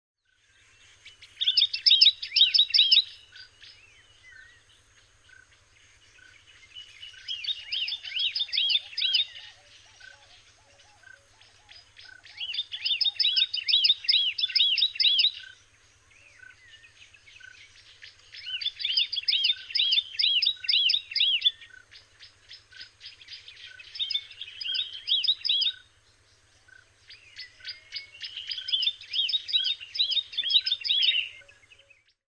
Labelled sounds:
Red-winged Grey Warbler (Drymocichla incana)
- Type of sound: song
- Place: Murchison falls National Park, Uganda
- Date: 2022-06-16 11:00